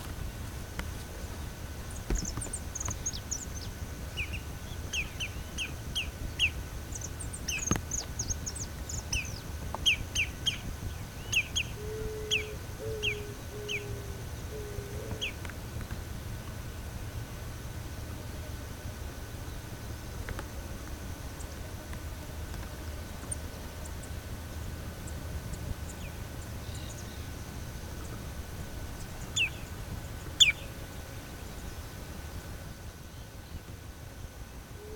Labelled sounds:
Lesser Yellowlegs (Tringa flavipes)